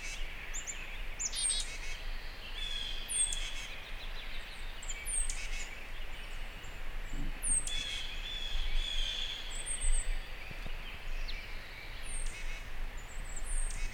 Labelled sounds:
Tufted Titmouse (Baeolophus bicolor)